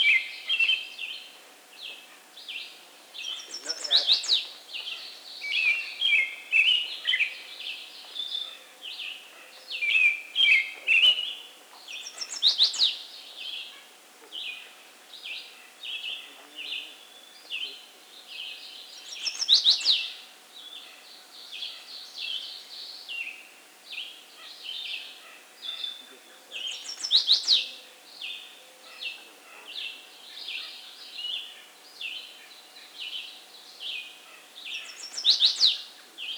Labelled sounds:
Chestnut-sided Warbler (Setophaga pensylvanica)
- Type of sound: song